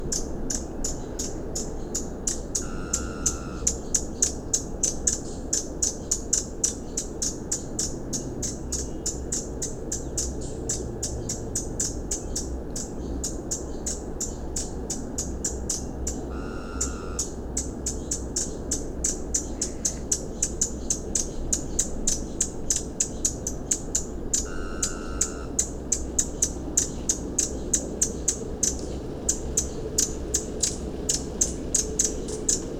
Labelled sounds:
Buff-bellied Hummingbird (Amazilia yucatanensis)
- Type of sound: call
- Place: Chemuyil predio el venado Tulum, Quintana Roo, Mexico
- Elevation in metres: 10
- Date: 2018-12-07 07:30